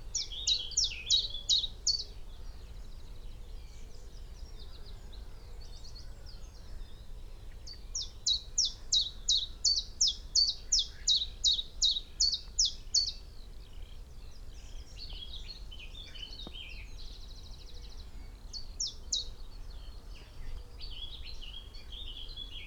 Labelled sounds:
Common Chiffchaff (Phylloscopus collybita)
- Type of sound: song